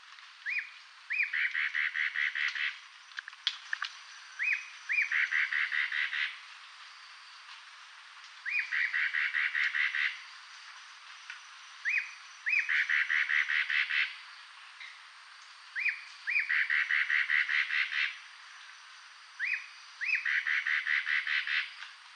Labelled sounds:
Pearly Antshrike (Megastictus margaritatus)
- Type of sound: song
- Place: Allpahuayo-Mishana Reserve, Loreto, Peru
- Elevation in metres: 130
- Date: 2015-05-29 14:00